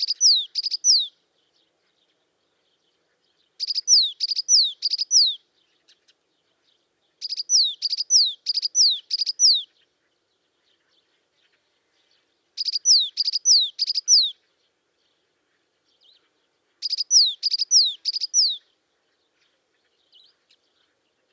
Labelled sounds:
Azure Tit (Cyanistes cyanus)
- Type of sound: song